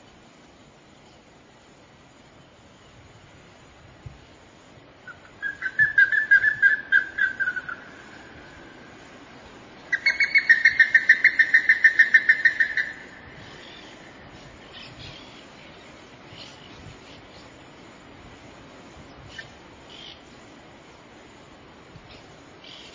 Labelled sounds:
Plumbeous Ibis (Theristicus caerulescens)